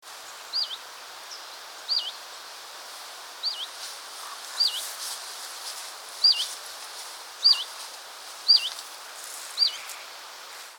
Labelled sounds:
Common Chiffchaff (Phylloscopus collybita)
- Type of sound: call
- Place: Piaski, nowodworski, pomorskie, Poland
- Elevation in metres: 30
- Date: 2017-10-01 09:00
- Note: on others recordings of sweeo call sonograms are a bit different